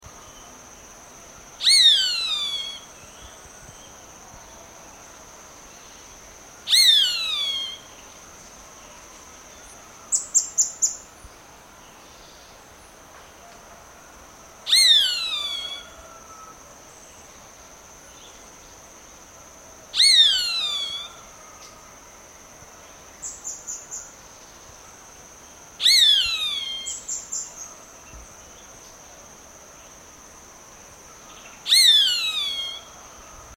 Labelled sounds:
Roadside Hawk (Rupornis magnirostris)
- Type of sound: call
- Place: La Mesa, Cocle Province, Panama
- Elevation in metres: 900
- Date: 2009-08-01 11:00